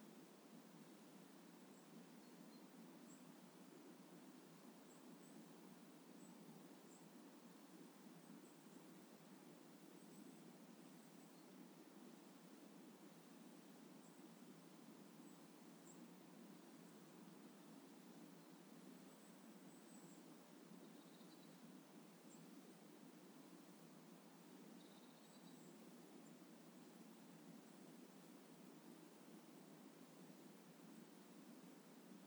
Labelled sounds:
Goldcrest (Regulus regulus)
- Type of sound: call